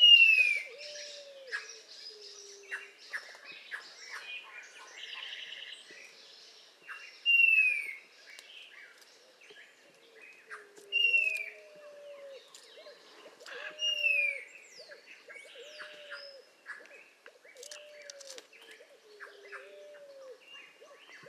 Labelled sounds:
Rufous-backed Thrush (Turdus rufopalliatus)
- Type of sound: alarm call